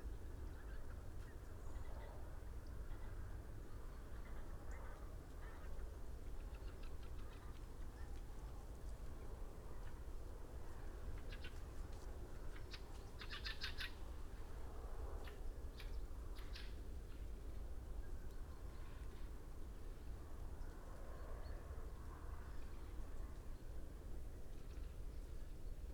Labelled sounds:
Pink-footed Goose (Anser brachyrhynchus)